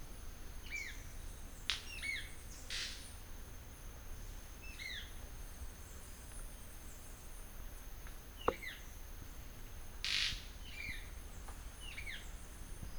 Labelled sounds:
Golden-collared Manakin (Manacus vitellinus)